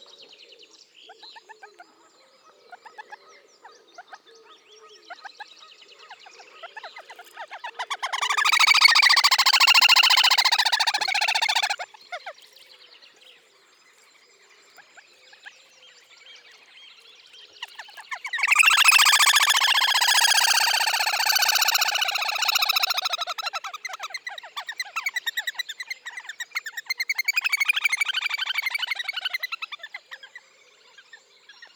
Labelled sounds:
Little Grebe (Tachybaptus ruficollis)